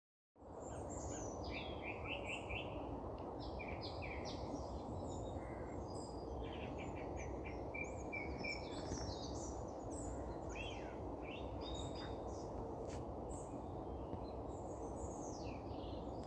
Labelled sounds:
Song Thrush (Turdus philomelos)
- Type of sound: song
- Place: Great Britain (near Cambridge), Cambridgeshire, England, United Kingdom
- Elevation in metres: 10
- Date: 2020-08-04 07:00